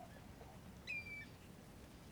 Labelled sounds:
Common Redshank (Tringa totanus)
- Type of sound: call
- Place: Gmina Rydzyna (near Dąbcze), leszczyński, wielkopolskie, Poland
- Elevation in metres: 90
- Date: 2020-08-14 18:14